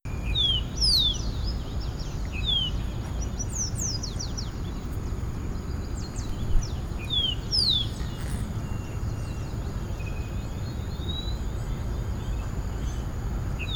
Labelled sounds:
Rufous-collared Sparrow (Zonotrichia capensis)
- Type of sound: song
- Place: Costa del Este, near Panama City, Panama
- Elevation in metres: 0
- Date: 2017-07-09 05:42
- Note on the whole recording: According to "Birds of Panama: A Field Guide" by Angehr and Dean (2010), this Rufous-collared Sparrow was about 150 km east and 500 km west of its normal ranges in Panama and Colombia, respectively, and much lower in elevation (at sea level vs. at least 500 m in elevation). I was quite sure it was this species, but before IDing this song as a Rufous-collared Sparrow, I posted it as a mystery recording; the one response (from Albert Lastukhin) agreed with me that it was. This song sounds like several recordings of this species from western Panama (XC31857, XC76153, XC113163, XC199055, XC199056) as well as many from Costa Rica and Colombia (e.g., XC12424, XC106994, XC210493). My wife and I heard this bird sing only during the mornings of July 8 and 9, 2017. He sang for only about 10 minutes during the semi-darkness of early morning, so I was unable to find it, but I was able to record it from the balcony of our apartment which is situated almost directly above where the bird sang. He sang from trees along Rio Mathias Hernandez, about 500 m upriver from the mouth. Recording was noise-reduced and normalized to -6 dB